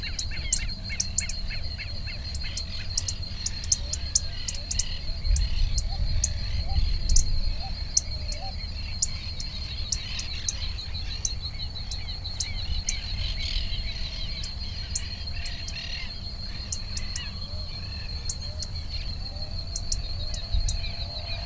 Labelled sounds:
Bay-capped Wren-Spinetail (Spartonoica maluroides)
- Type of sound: call
- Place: Arroyo Malaquia-Los Troncos, San Carlos Norte, Las Colonias, Santa Fe, Argentina
- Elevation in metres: 30
- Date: 2017-07-17 09:00